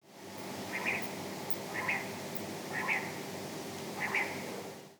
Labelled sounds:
Common Quail (Coturnix coturnix)
- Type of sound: nocturnal flight call
- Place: Cordes-sur-Ciel, Tarn, Occitanie, France
- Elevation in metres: 280
- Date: 2021-05-27 23:20
- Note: High-pass filtered (500Hz, 6dB). d100 + pro mini parabolic